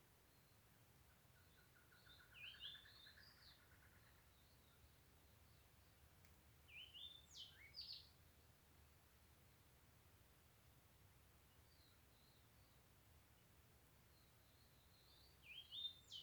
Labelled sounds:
Happy Wren (Pheugopedius felix)
- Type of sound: song